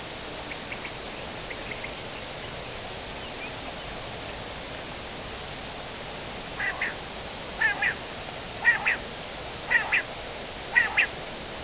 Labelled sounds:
Common Quail (Coturnix coturnix)
- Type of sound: song